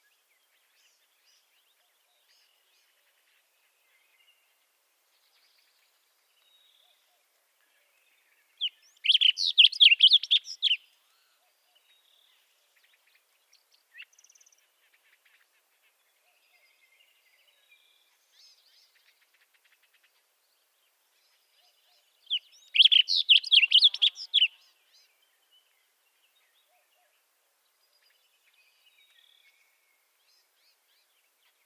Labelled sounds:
Blue Grosbeak (Passerina caerulea)
- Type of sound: song